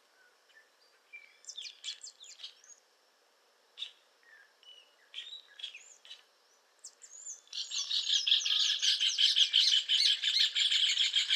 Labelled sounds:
Rufous Hornero (Furnarius rufus)